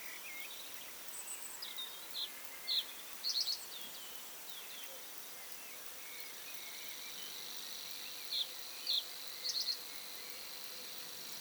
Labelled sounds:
Savi's Warbler (Locustella luscinioides)